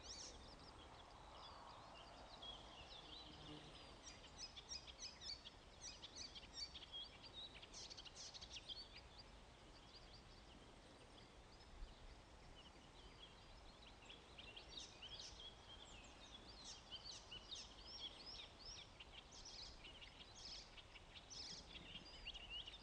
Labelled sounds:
Icterine Warbler (Hippolais icterina)
- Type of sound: song